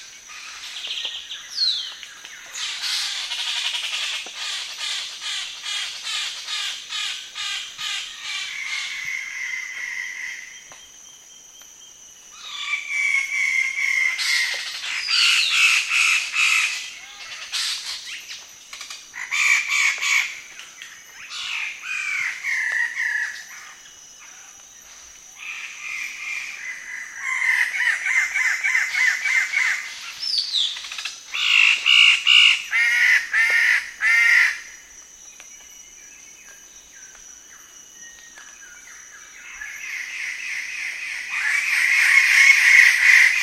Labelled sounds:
Standardwing (Semioptera wallacii)